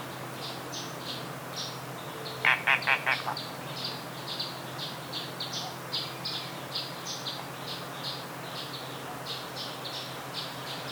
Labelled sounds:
Mangrove Cuckoo (Coccyzus minor)